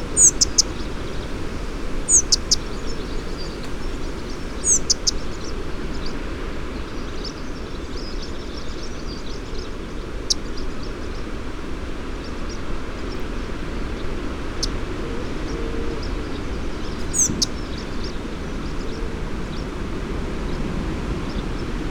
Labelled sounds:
Spotted Flycatcher (Muscicapa striata)
- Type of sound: call